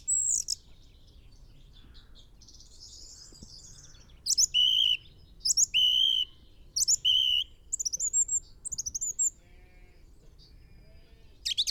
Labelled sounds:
Song Thrush (Turdus philomelos)
- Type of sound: song